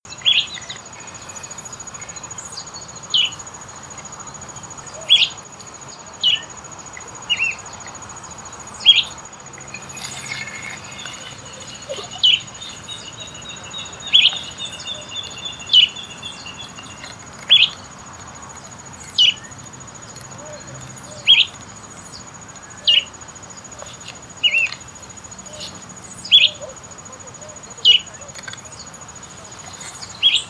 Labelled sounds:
Bran-colored Flycatcher (Myiophobus fasciatus)
- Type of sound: song
- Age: adult
- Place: Setor Samambaia, mata seca, perto da UFG-Agronomia, Goiânia-Goiás, Brazil
- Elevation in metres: 750
- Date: 2020-04-08 7:32